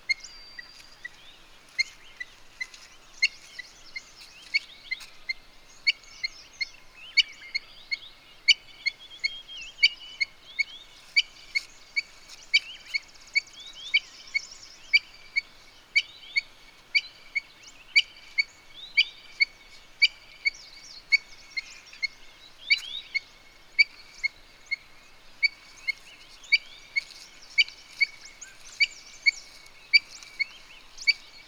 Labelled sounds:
Himalayan Monal (Lophophorus impejanus)
- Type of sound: call